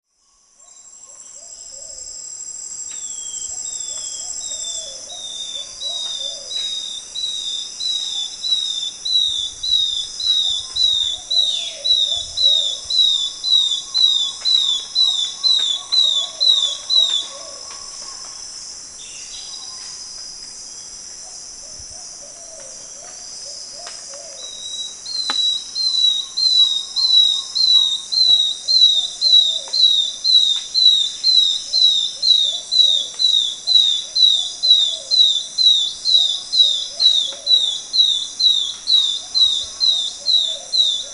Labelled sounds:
Rufous-bellied Antwren (Isleria guttata)
- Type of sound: song
- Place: Sinnamary, route de St Elie, French Guiana
- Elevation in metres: 5
- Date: 2011-06-02
- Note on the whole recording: A male, singing in response to playback